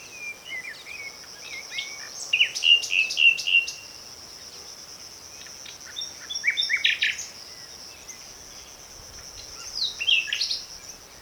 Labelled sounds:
Common Nightingale (Luscinia megarhynchos)
- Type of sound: song
- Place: Santa Maria, Tavira, Faro, Portugal
- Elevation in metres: 10
- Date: 2019-04-16 19:04